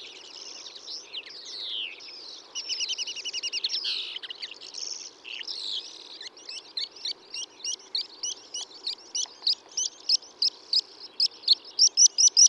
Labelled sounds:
Calandra Lark (Melanocorypha calandra)